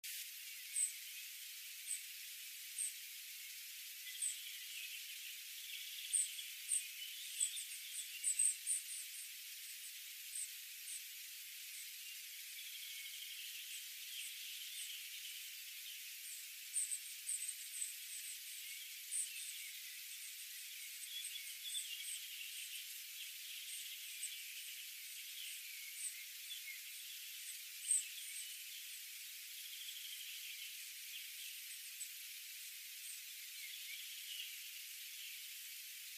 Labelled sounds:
Common Firecrest (Regulus ignicapilla)
- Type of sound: begging call, call, song
- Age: juvenile
- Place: Augsburg, Hugenotten Weg -7brusta.nihol, Germany
- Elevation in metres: 500
- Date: 2017-05-25 14:00
- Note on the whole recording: "& si-si-si calls" -- in mixed forest -- sound was trapped :habi-{WIS.bach} ...bird to hear: e.g. all recording e.g. from: 0:00 up to 12:45:00 min. .....and begging call, juvenile: at 0:00-1:02 & ...up to 12:05:00 min. & 13:42:00 min.-16:58:00 min